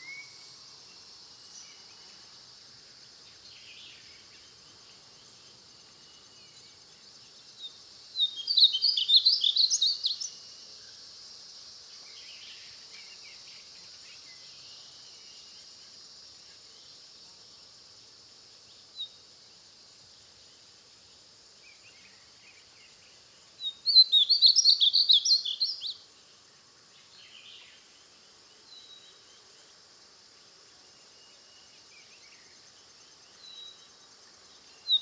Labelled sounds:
Painted Bunting (Passerina ciris)
- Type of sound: song